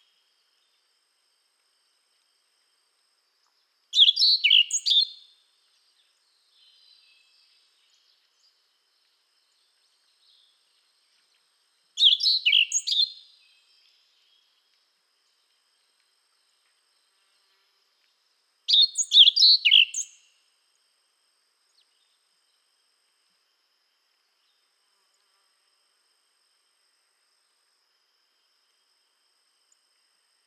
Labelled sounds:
Orange-billed Nightingale-Thrush (Catharus aurantiirostris)
- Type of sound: song